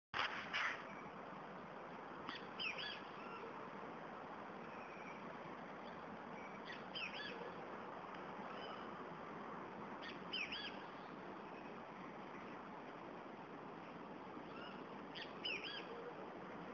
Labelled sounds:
Great Kiskadee (Pitangus sulphuratus)
- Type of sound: call
- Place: Guadalajara, Mexico
- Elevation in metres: 1200
- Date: 2011-02-08